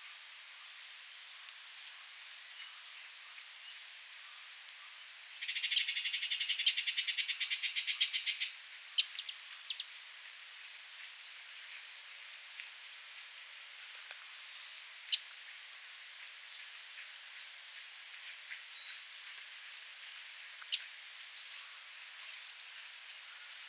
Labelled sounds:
Wilson's Warbler (Cardellina pusilla)
- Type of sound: call